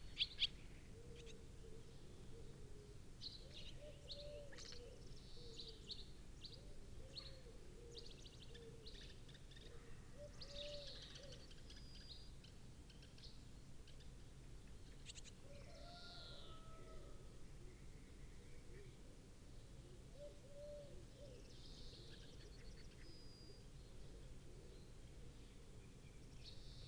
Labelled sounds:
Barn Swallow (Hirundo rustica)
- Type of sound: call
- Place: Ryedale District (near Helperthorpe), North Yorkshire, England, United Kingdom
- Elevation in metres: 80
- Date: 2014-07-19 06:09